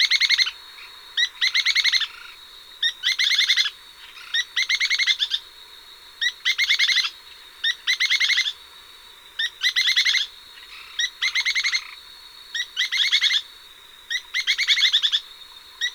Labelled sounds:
Spix's Spinetail (Synallaxis spixi)
- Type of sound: song